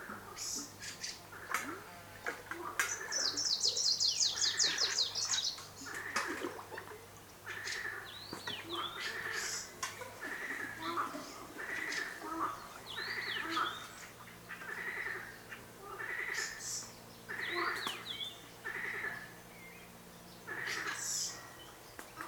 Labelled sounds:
Greenish Warbler (Phylloscopus trochiloides)
- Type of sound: song